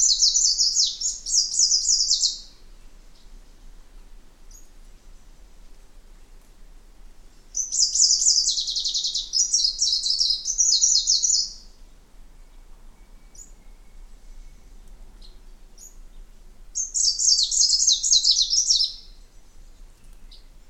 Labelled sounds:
Greenish Warbler (Phylloscopus trochiloides)
- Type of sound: song